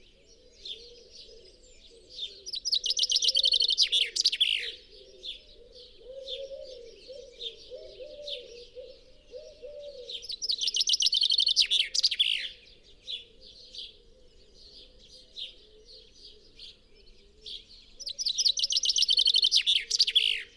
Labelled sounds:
Common Chaffinch (Fringilla coelebs)
- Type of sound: song
- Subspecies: coelebs
- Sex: male
- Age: adult
- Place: Ryedale District (near Helperthorpe), North Yorkshire, England, United Kingdom
- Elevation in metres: 80
- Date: 2020-05-16 06:24
- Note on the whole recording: Chaffinch song ... dpa 4060s in parabolic to MIxPre3 ... not edited ... background noise